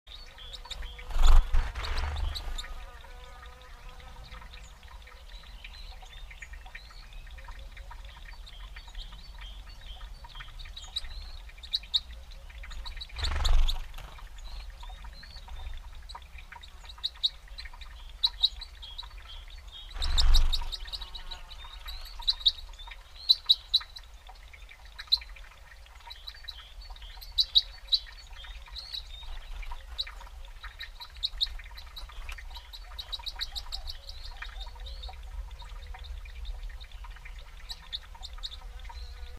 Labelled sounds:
Red Crossbill (Loxia curvirostra)
- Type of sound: call
- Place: campos de hernán perea, sierra de segura, jaén, andalucía, Spain
- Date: 2017-04-13
- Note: Tarde con mucho viento en un manantial natural que suministra agua a un abrevadero de ganado. El chorro de agua que surge de la piedra ha labrado un cuenco natural donde beben y se bañan diversas especies de aves. La vegetación circundante consiste en un tupido bosque de chopos, pinos y también pinsapos y cedros, estas dos últimas especies traídas por el icona